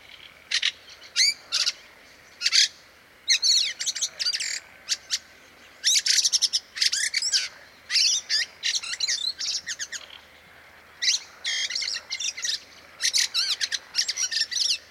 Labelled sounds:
Fieldfare (Turdus pilaris)
- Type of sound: song